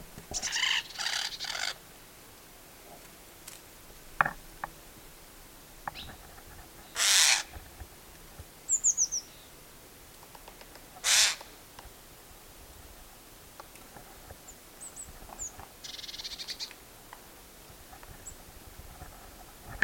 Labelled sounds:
Eurasian Jay (Garrulus glandarius)
- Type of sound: call
- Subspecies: corsicanus
- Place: Suartone, Corse-du-Sud, Corse, France
- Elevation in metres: 130
- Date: 2016-07-30 06:30